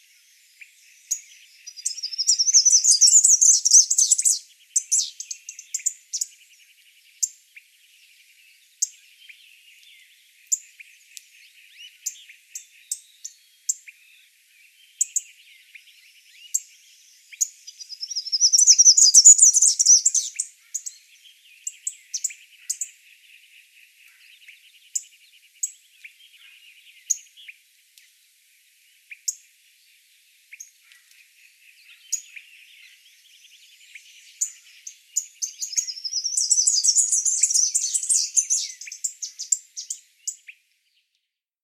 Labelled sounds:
Three-banded Warbler (Basileuterus trifasciatus)
- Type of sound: call, song
- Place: Vilcabamba, Loja, Ecuador
- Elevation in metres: 1600
- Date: 2014-12-17 07:00